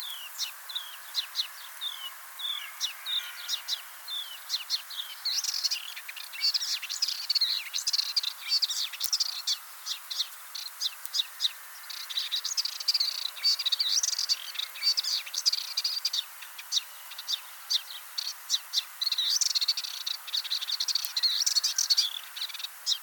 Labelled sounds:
Melodious Warbler (Hippolais polyglotta)
- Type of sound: mimicry/imitation, song
- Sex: male
- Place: Traseiras do Centro de Saúde de Infias, São Vicente, Braga, Portugal
- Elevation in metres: 180
- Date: 2022-05-19 11:36